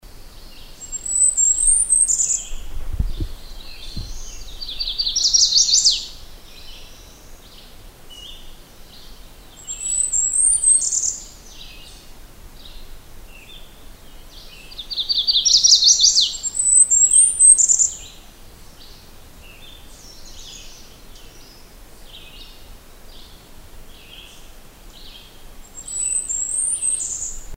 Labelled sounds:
Blackburnian Warbler (Setophaga fusca)
- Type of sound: song
- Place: Cherohala Skyway, North River Rd, Cherokee National Forest, North Carolina, United States
- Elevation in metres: 1350
- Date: 2011-05-29